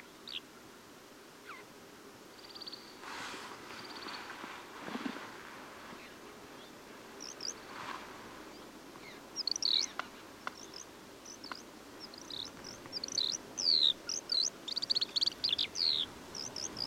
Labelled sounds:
Ground Tit (Pseudopodoces humilis)